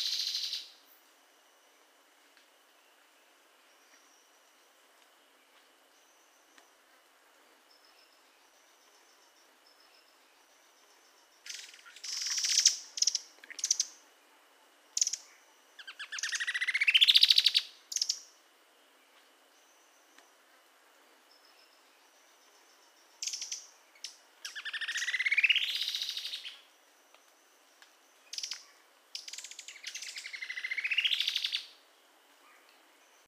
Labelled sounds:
Striped Woodcreeper (Xiphorhynchus obsoletus)
- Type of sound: call